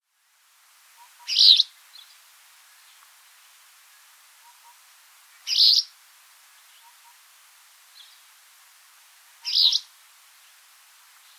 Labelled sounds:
Brimstone Canary (Crithagra sulphurata)
- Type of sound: call
- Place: Bathurst, South Africa
- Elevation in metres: 260
- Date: 2018-09-01 07:45